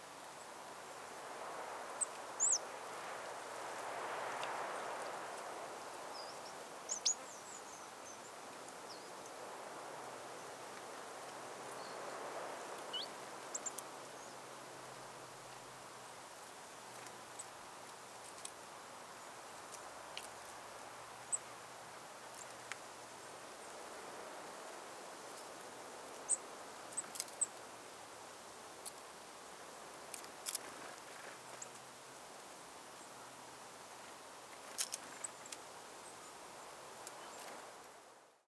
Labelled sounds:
Coal Tit (Periparus ater)
- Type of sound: call